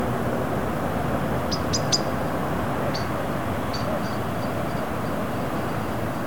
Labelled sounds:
Common Blackbird (Turdus merula)
- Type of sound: call
- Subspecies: merula
- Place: IJsselstein, IJsselstein, Utrecht, Netherlands
- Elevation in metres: 0
- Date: 2020-12-03 08:12